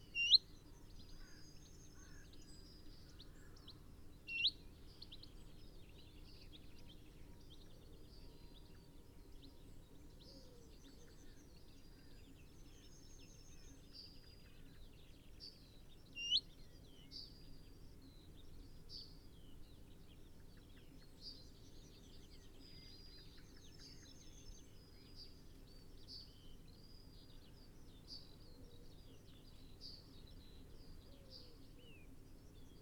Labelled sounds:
Willow Warbler (Phylloscopus trochilus)
- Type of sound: call